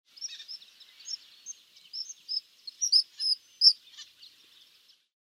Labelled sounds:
Rufous Chatterer (Argya rubiginosa)
- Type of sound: call
- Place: Melka Ghebdu, Ethiopia
- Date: 2015-12-04 9:30